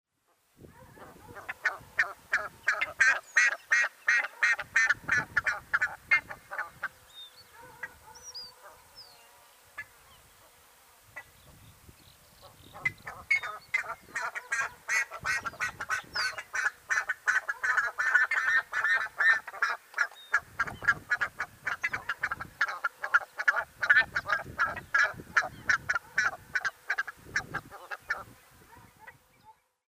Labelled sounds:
Buff-necked Ibis (Theristicus caudatus)
- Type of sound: flight call
- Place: Bom Jardim da Serra, Bom Jardim da Serra, Santa Catarina, Brazil
- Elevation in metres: 1400
- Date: 2014-11-18 09:30
- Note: Sound filtered to remove wind noise